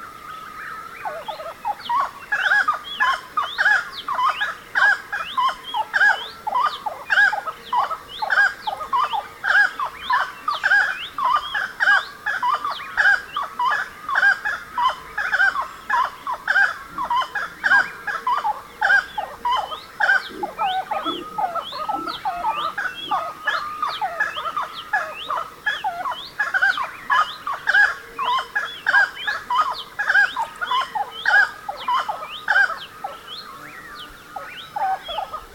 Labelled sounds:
Grey-cowled Wood Rail (Aramides cajaneus)
- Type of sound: call